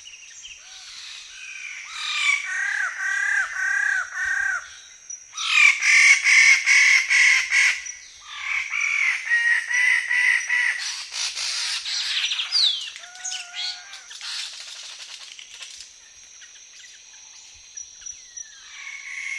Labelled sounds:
Standardwing (Semioptera wallacii)